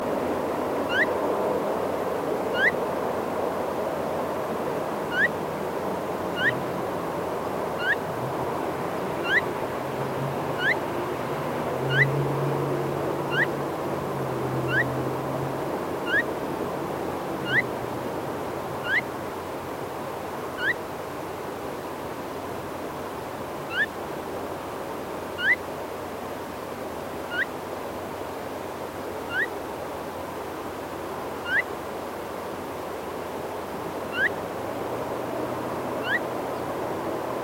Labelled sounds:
Phainopepla (Phainopepla nitens)
- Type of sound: call
- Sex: male
- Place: Barrett-Stoddard Road, San Gabriel Mountains, Los Angeles County, California, United States
- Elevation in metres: 1100
- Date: 2015-01-04 12:41
- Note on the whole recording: Seen atop a canyon live oak that had a lot of mistletoe with berries. Habitat: an open wash with scattered trees and chaparral. Noise from a loud creek and highway is also audible. Equipment: Olympus LS-10 with a Telinga 22 inch dish and a Sennheiser ME62 microphone. Modifications to the file: cropped